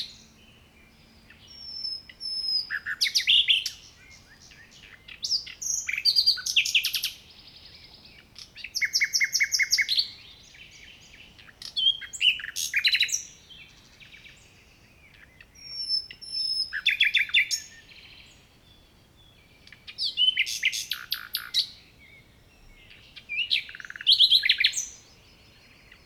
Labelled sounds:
Common Nightingale (Luscinia megarhynchos)
- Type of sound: song